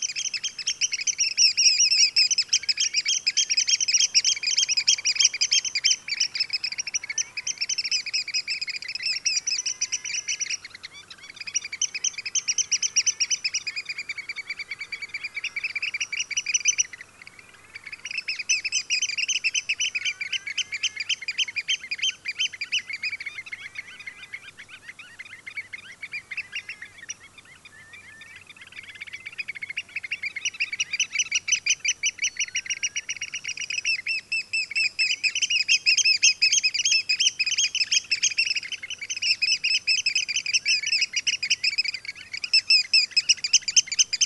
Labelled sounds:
Eurasian Oystercatcher (Haematopus ostralegus)
- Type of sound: flight call